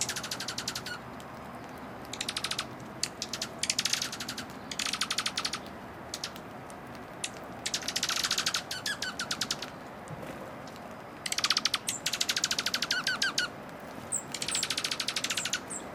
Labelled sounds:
Dark-eyed Junco (Junco hyemalis)